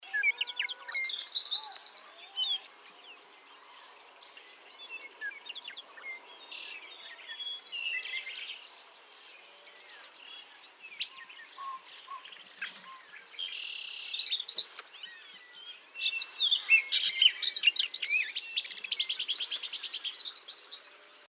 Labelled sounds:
Eastern Kingbird (Tyrannus tyrannus)
- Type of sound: call
- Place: Bowdoin National Wildlife Refuge, Phillips Co., Montana, United States
- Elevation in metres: 600
- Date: 2014-06-06 05:14